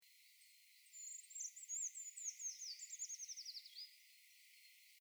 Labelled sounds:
Eurasian Treecreeper (Certhia familiaris)
- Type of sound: song
- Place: Naturpark Stromberg-Heuchelberg, Baden-Württemberg, Germany
- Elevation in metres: 360
- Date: 2014-02-08